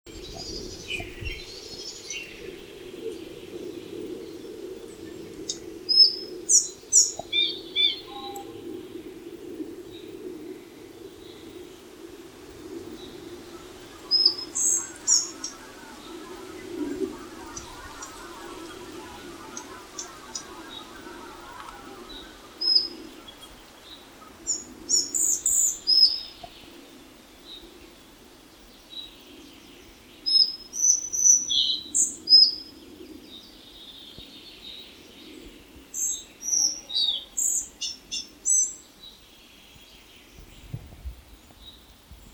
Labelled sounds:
Collared Flycatcher (Ficedula albicollis)
- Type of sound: song
- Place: Ottenby, Öland, Sweden
- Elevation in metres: 10
- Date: 2017-05-30 09:00